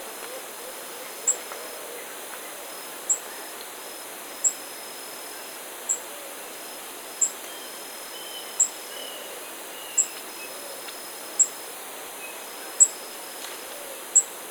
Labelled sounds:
Midget Flowerpecker (Dicaeum aeneum)
- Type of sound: call